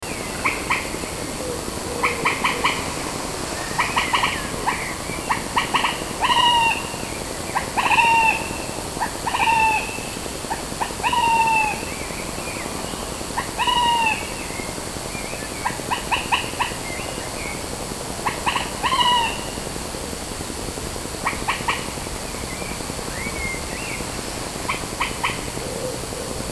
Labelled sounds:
Common Moorhen (Gallinula chloropus)
- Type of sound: call
- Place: Ersdalen, Hönö, Öckerö kommun, Västra Götaland, Sweden
- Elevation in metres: 5
- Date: 2009-05-28 08:00